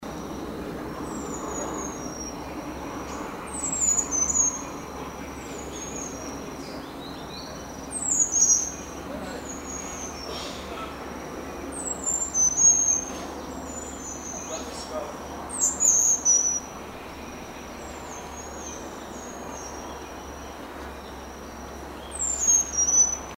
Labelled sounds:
Small Niltava (Niltava macgrigoriae)
- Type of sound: song
- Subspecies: signata
- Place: Panbari Forest, Golaghat, Assam, India
- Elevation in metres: 100
- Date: 2012-11-25 09:30